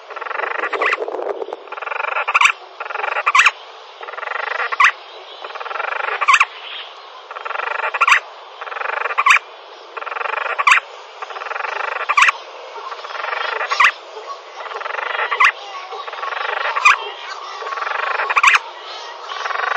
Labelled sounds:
Band-rumped Storm Petrel (Hydrobates castro)
- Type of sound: song